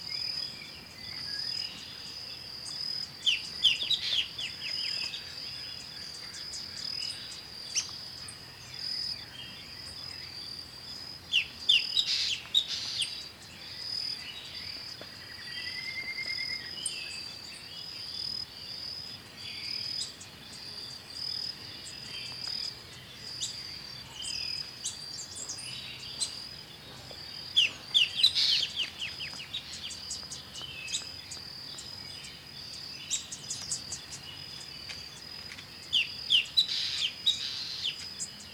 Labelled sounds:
Santa Marta Antbird (Drymophila hellmayri)
- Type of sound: song